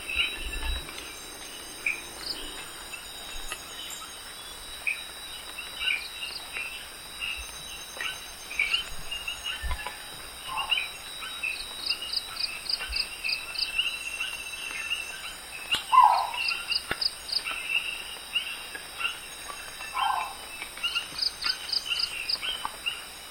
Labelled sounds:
Philippine Frogmouth (Batrachostomus septimus)
- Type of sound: call